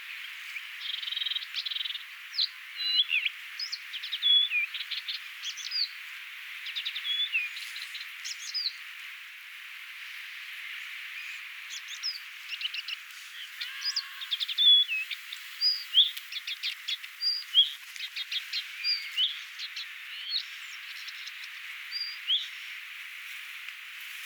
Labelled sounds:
Blyth's Reed Warbler (Acrocephalus dumetorum)
- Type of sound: song